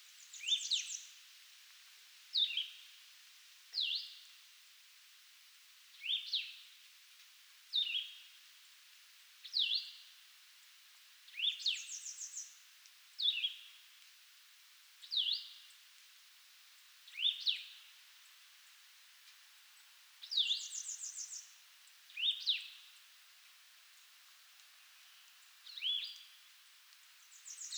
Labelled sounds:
Blue-headed Vireo (Vireo solitarius)
- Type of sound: song